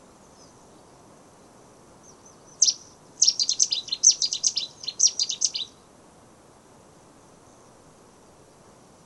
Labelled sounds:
Cetti's Warbler (Cettia cetti)
- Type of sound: song
- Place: Cahore Marsh, Ireland
- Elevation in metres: 0
- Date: 2022-04-23 19:00